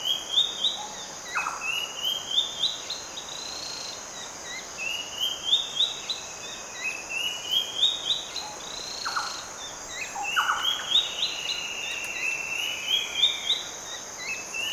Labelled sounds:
Grey-throated Leaftosser (Sclerurus albigularis)
- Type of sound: song